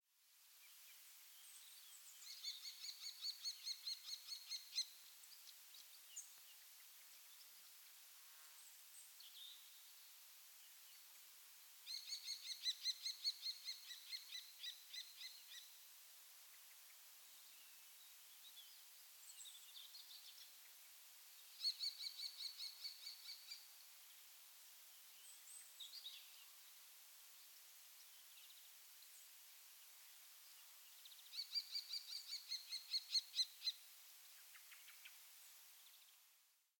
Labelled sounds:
Common Kestrel (Falco tinnunculus)
- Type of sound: alarm call, call, flight call
- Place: Cabranosa, Sagres, Vila do Bispo, Faro, Portugal
- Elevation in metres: 60
- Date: 2021-10-24 08:30